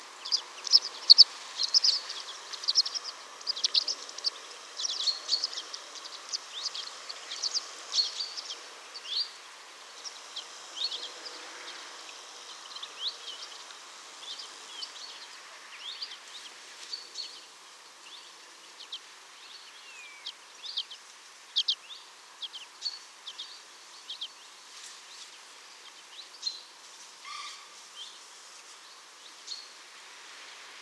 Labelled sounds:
Lesser Redpoll (Acanthis cabaret)
- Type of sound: flight call
- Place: Herblay, Val-d'Oise, Île-de-France, France
- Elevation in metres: 20
- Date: 2021-12-19 09:00